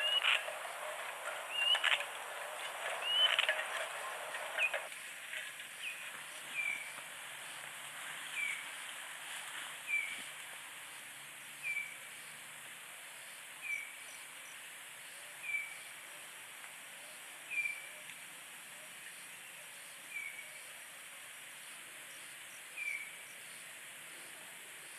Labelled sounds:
White-tailed Kite (Elanus leucurus)